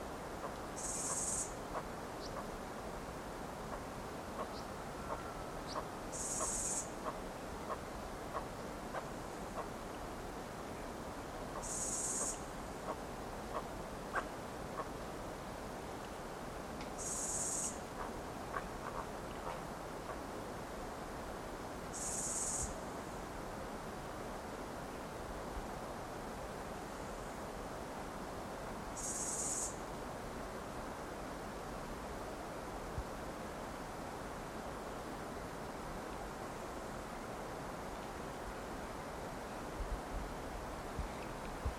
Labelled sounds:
White-throated Toucanet (Aulacorhynchus albivitta)
- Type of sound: song